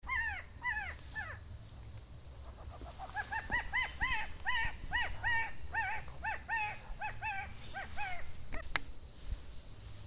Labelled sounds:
Koepcke's Screech Owl (Megascops koepckeae)
- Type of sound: call, duet
- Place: Hoya de Loja - Área Urbana, Ecuador
- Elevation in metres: 2100
- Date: 2019-01-08 23:00